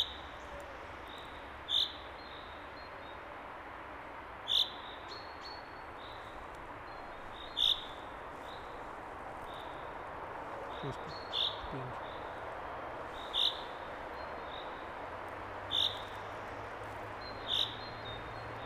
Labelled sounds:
Common Chaffinch (Fringilla coelebs)